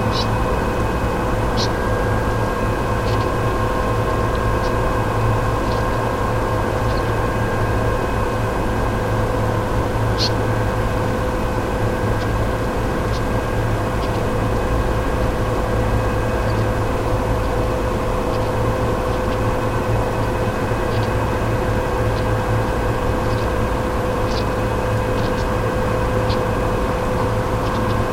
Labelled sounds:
Western Crested Berrypecker (Paramythia olivacea)